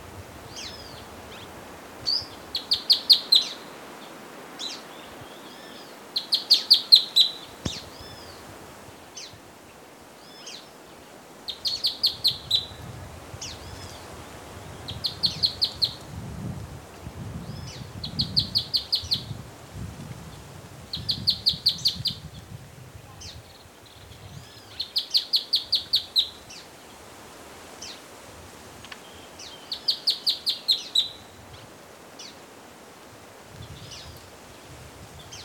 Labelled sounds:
Chaco Earthcreeper (Tarphonomus certhioides)
- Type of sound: call